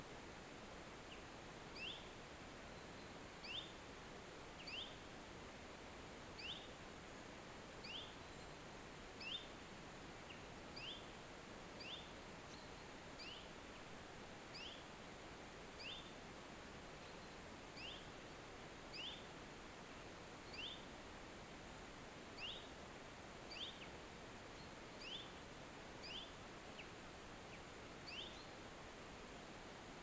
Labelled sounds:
Common Chiffchaff (Phylloscopus collybita)
- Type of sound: call
- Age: adult
- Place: Dubrava, Brescki rajon, Brest Region, Belarus
- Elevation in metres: 160
- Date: 2021-08-04 06:46
- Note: It seems a call of Common Chiffchaff to me